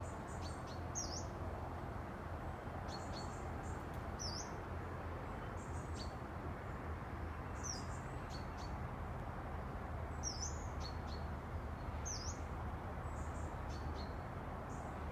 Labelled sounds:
Yellow-browed Warbler (Phylloscopus inornatus)
- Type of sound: call
- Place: Hoogeveen, Hoogeveen, Drenthe, Netherlands
- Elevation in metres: 10
- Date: 2014-10-27 08:30